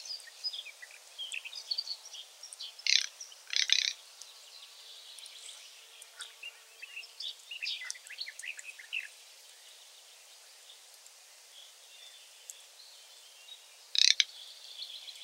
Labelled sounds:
Garganey (Spatula querquedula)
- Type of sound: call